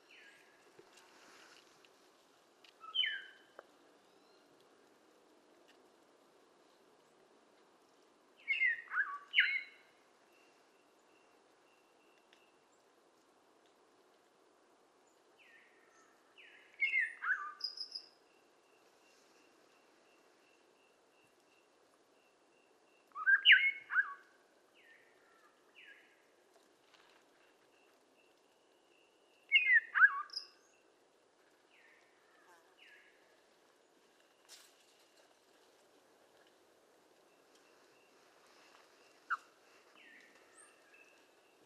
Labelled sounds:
Blue Mockingbird (Melanotis caerulescens)